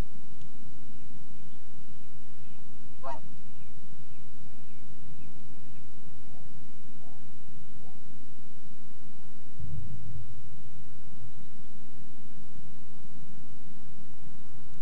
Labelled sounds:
Whooper Swan (Cygnus cygnus)
- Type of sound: flight call